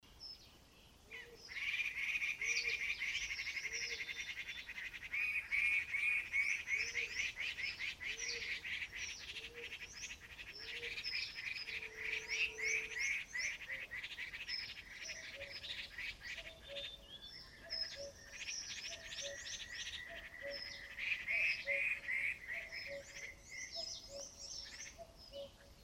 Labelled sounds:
Grey-sided Laughingthrush (Pterorhinus caerulatus)
- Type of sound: call, song
- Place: Algarah, Darjeeling, West Bengal, India
- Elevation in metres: 1900
- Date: 2017-05-14 06:49